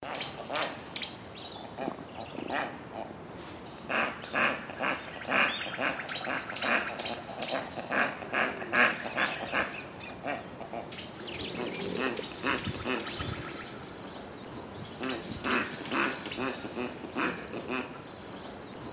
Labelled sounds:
African Black Duck (Anas sparsa)
- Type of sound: call
- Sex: female, male
- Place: Port Alfred, Western District, Eastern Cape, South Africa
- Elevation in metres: 90
- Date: 2019-03-30 08:00